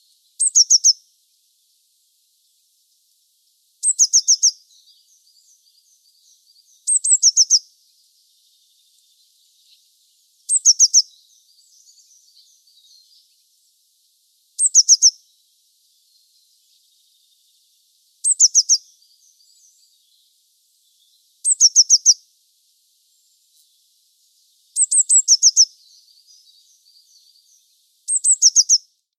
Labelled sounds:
Eurasian Blue Tit (Cyanistes caeruleus)
- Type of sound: song
- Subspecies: ogliastrae
- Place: Évisa, Corse-du-Sud, Corsica, France
- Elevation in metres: 800
- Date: 2015-05-08 16:00